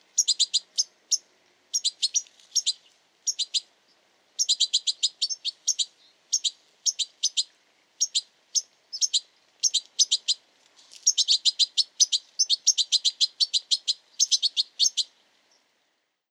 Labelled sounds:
European Goldfinch (Carduelis carduelis)
- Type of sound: call
- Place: Umeå stad, Västerbottens län, Sweden
- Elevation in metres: 10
- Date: 2021-08-28 11:00